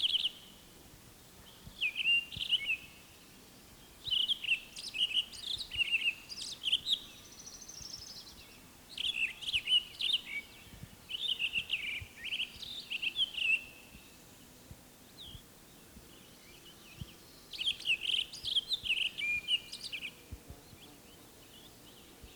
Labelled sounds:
Townsend's Solitaire (Myadestes townsendi)
- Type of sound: song